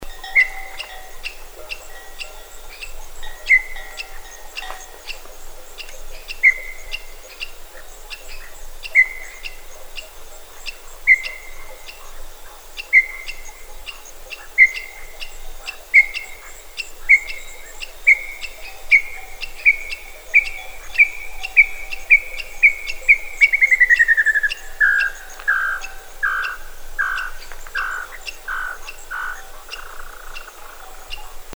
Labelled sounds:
Small-billed Tinamou (Crypturellus parvirostris)
- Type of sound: canto
- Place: Serra do Lobo, Potengi-CE, Ceará, Brazil
- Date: 2015-02-16 18:20
- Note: habitat:Mata Seca; recorder:Sony PCM-M10; microphone:Sennheiser ME-066; weather:Ensolarado